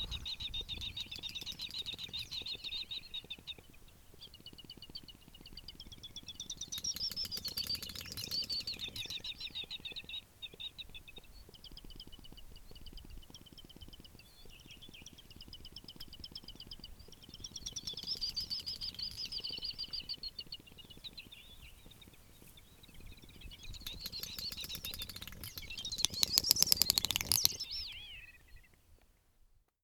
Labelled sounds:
Great Snipe (Gallinago media)
- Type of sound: song